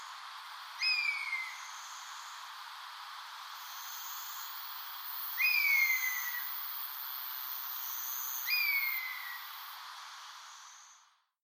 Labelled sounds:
Barred Hawk (Morphnarchus princeps)
- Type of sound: flight call
- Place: Un Poco del Choco, Pichincha, Ecuador
- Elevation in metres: 1200
- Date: 2015-03-11 10:00